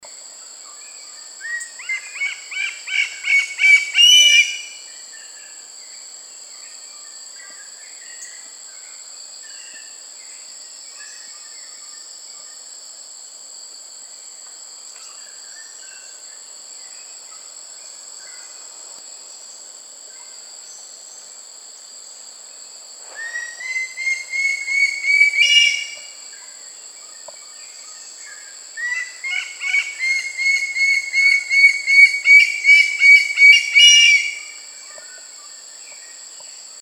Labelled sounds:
Changeable Hawk-Eagle (Nisaetus cirrhatus)
- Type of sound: call
- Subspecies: vanheurni
- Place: Teupah Selatan, Kabupaten Simeulue, Aceh, Indonesia
- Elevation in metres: 60
- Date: 2019-08-31 09:35
- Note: Perched immature with white (slightly creamy) underparts and head with dark eye patch